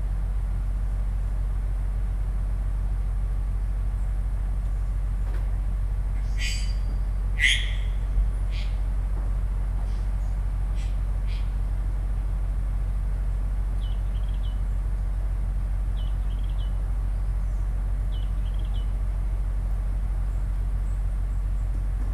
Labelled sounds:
Three-wattled Bellbird (Procnias tricarunculatus)
- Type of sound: song